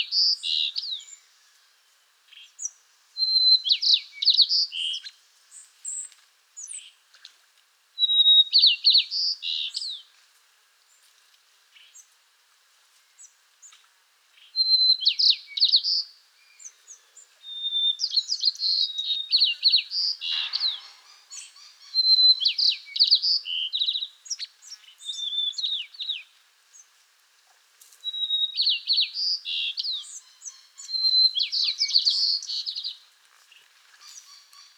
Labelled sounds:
White-crowned Sparrow (Zonotrichia leucophrys)
- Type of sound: song